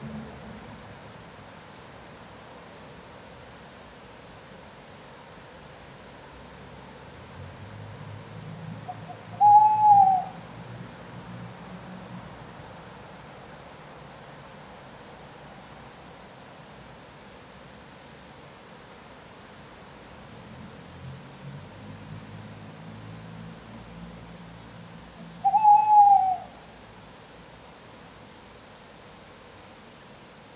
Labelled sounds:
Tawny Owl (Strix aluco)
- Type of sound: call